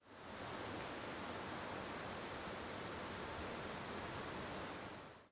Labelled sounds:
Common Sandpiper (Actitis hypoleucos)
- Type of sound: nocturnal flight call
- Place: Montpellier, Hérault, Languedoc-Roussillon, France
- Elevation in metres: 50
- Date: 2020-08-13 02:30